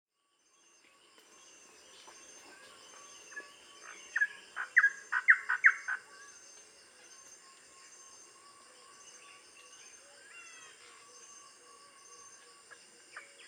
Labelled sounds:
Western Nicator (Nicator chloris)
- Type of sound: song
- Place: Kakum NP, Ghana
- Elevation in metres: 140
- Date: 2017-11-05 08:57